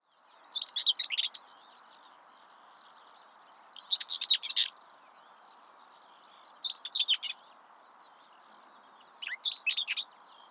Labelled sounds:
Common Whitethroat (Curruca communis)
- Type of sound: song
- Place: Verneuil-en-Halatte, Oise, Hauts-de-France, France
- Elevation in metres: 80
- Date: 2021-05-07 08:20
- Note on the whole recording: High-pass filtered (1250Hz, 12dB). m10 + internal mics